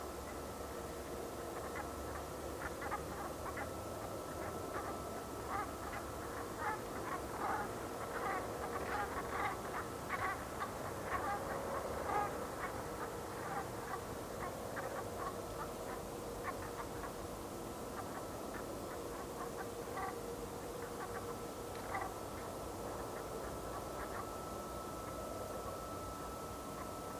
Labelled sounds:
Brant Goose (Branta bernicla)
- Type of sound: flight call, nocturnal flight call
- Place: Chesterton, Cambridge, United Kingdom
- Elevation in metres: 10
- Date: 2020-04-02 01:19